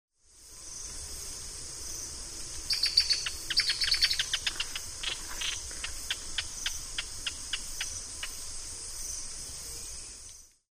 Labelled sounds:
Blue Malkoha (Ceuthmochares aereus)
- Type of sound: call
- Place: Bobiri Butterfly Reserve, Ghana
- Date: 2022-03-12 16:30